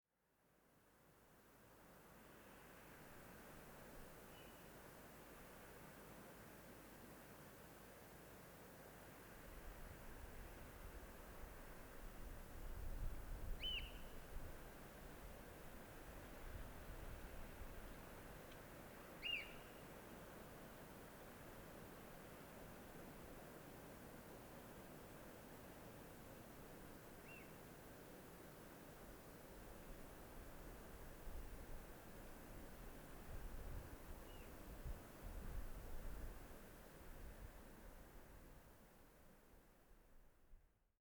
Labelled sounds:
Eurasian Oystercatcher (Haematopus ostralegus)
- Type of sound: nocturnal flight call
- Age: adult
- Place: Rùm, Highland Council, Scotland, United Kingdom
- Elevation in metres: 10
- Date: 2021-04-30 01:06